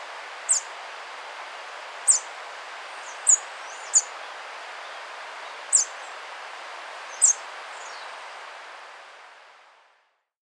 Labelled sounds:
Scrub Tanager (Stilpnia vitriolina)
- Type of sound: call
- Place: Ibagué, Tolima, Colombia
- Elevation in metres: 2200
- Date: 2020-08-20 08:30